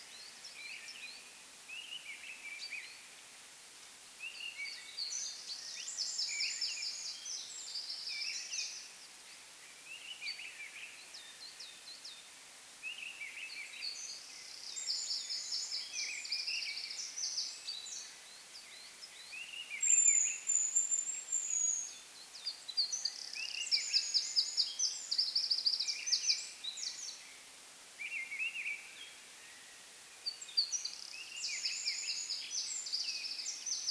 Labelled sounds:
Hazel Grouse (Tetrastes bonasia)
- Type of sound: song